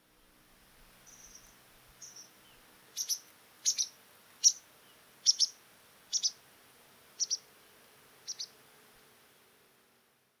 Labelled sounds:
White Wagtail (Motacilla alba)
- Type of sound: flight call
- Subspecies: leucopsis
- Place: Mekong channels, Sangthong district, Vientiane Prefecture, Laos
- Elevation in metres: 180
- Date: 2023-12-04 07:30